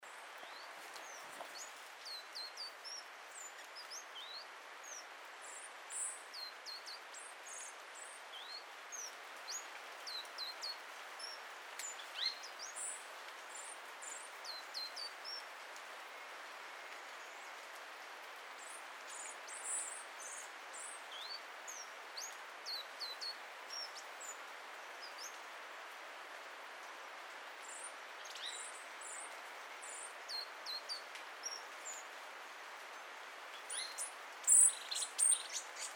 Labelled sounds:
Yellow-whiskered Bush Tanager (Chlorospingus parvirostris)
- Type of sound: call, song
- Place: Huancabamba, Piura, Peru
- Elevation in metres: 2100
- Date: 2014-06-11 15:30
- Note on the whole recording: Response to playback (of C. flavigularis) from a small group (same as in XC183315) that was part of a mixed flock in a very small patch of primary forest. Perched about 1-3m up. Loud river in back